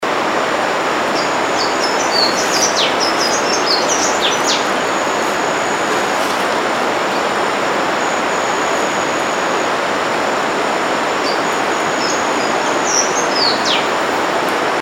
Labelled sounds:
Black Fantail (Rhipidura atra)
- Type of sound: song
- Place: Dablin Creek, Tabubil, Western Province, Papua New Guinea
- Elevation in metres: 840
- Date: 2008-09-13